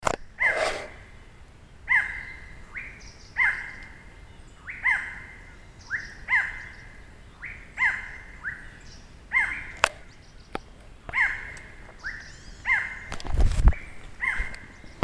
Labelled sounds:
Barred Forest Falcon (Micrastur ruficollis)
- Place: Escuque (near El Socorro), Escuque, Trujillo, Venezuela
- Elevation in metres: 1550
- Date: 2021-03-12 09:07
- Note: El ave estaba a mediana altura dentro del bosque, arboles medianos y altos, aunque le coloque su propia grabacion no salio, en la grabacion se deja escuchar vocalizacion del Pheugopedius mystacalis